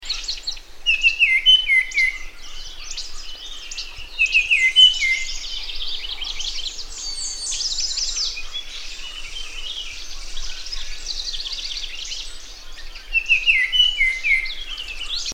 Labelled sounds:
Baltimore Oriole (Icterus galbula)
- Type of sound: song
- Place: 3 km south of Fishing Lake, SK, Canada
- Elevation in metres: 3
- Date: 2013-05-28 05:47